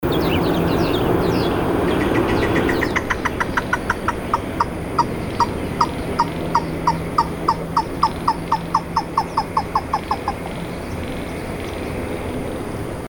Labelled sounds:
Lesser Coucal (Centropus bengalensis)
- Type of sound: call
- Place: Tampines Eco Green, Singapore
- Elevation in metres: 20
- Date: 2017-06-23 17:00